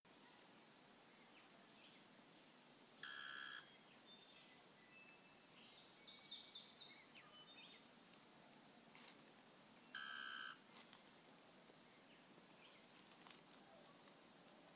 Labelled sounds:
Northern Bentbill (Oncostoma cinereigulare)
- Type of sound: call
- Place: Reserva Natural Privada Chajbaoc, Alta Verapaz, Guatemala
- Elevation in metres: 1300
- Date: 2013-06-29 15:30